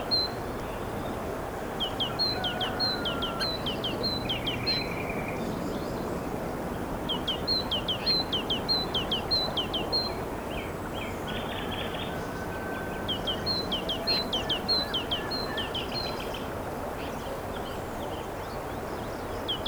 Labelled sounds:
Great Tit (Parus major)